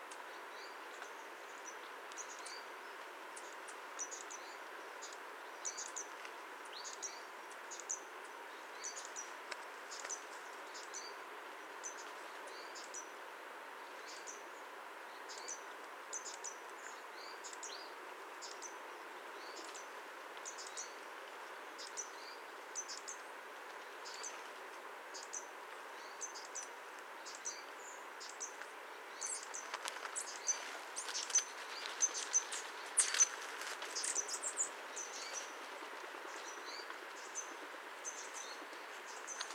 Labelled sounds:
Lesser Violetear (Colibri cyanotus)
- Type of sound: song